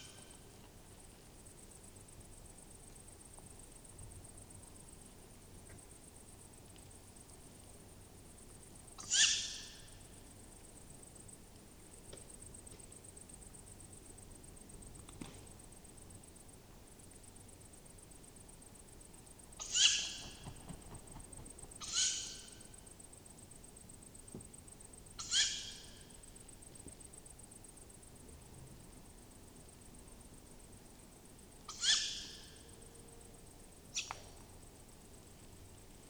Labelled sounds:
Ural Owl (Strix uralensis)